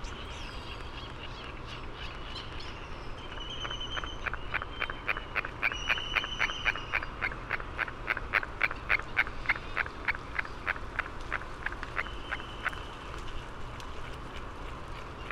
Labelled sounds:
White Tern (Gygis alba)
- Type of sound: call